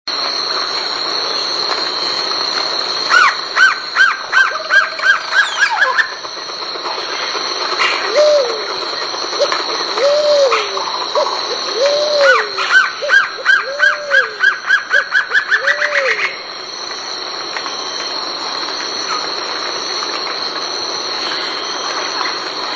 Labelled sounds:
Black-crested Antshrike (Sakesphorus canadensis)
- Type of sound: song
- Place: Cocha Llanchama. San Juan, Loreto, Peru
- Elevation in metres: 90
- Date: 2006-08-21
- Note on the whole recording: La especie fue grabada sin el empleo de playback. Se encontraba desplazandose a 1m sobre el nivel de las aguas de la cocha llanchama. Al parecer se encontraba acompañado de un individuo hembra